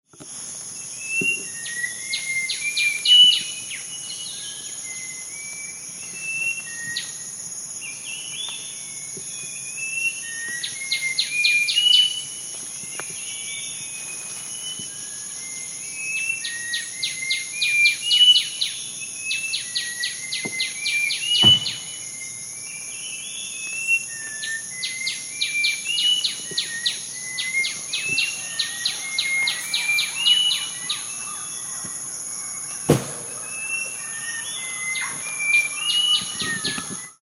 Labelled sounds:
Sooty-capped Babbler (Malacopteron affine)
- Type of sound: song
- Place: Gomantong Caves access road, Sandakan, Sabah, Malaysia
- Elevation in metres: 40
- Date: 2018-08-02 08:30
- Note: Rolloff of highest and lowest frequencies